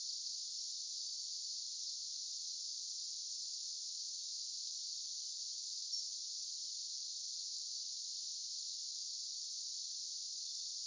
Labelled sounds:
Common Kingfisher (Alcedo atthis)
- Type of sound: call